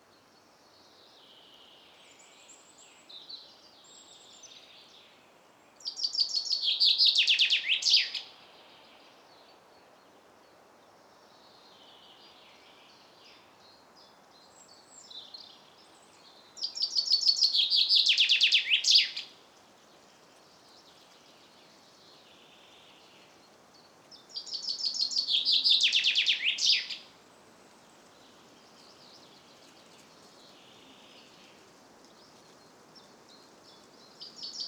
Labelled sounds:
Common Chaffinch (Fringilla coelebs)